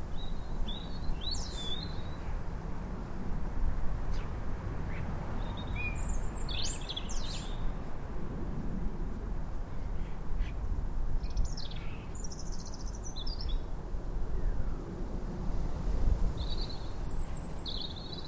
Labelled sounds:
European Robin (Erithacus rubecula)
- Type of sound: song